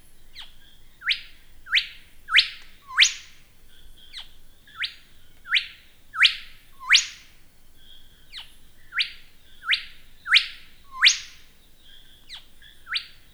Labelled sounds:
Oriole Whistler (Pachycephala orioloides)
- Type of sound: song